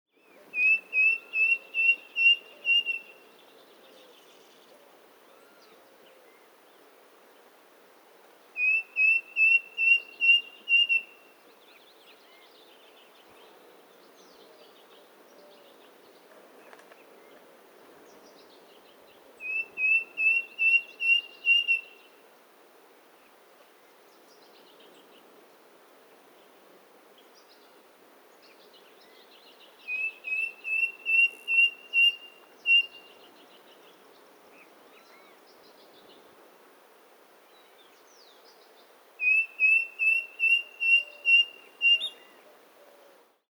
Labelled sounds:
Striped Cuckoo (Tapera naevia)
- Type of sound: song
- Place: Florida Department, Uruguay
- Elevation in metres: 80
- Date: 2016-10-22 12:30
- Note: Singing lengthily from deep within a bush, seemed to respond to me approaching by altering its song. I had flushed the bird earlier while it was singing from a different bush nearby. Habitat: Espinilho parkland along gallery forest Editing: 0-400 Hz was deamplified using a FFT filter and some popping sounds in the low frequencies were replaced, the recording was normalised to 30% and a 0.5 second fade in/out was added